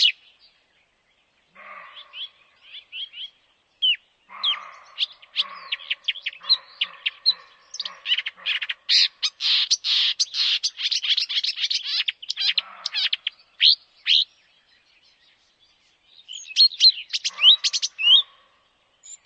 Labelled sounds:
Marsh Warbler (Acrocephalus palustris)